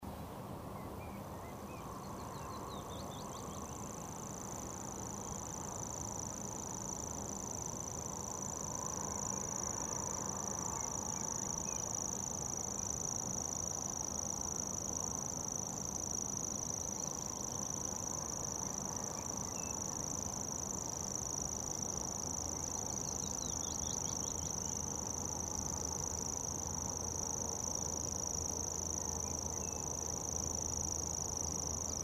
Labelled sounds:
Common Grasshopper Warbler (Locustella naevia)
- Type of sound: song
- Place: Arcot Pond, Northumberland, United Kingdom
- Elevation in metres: 64
- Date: 2011-04-24 20:30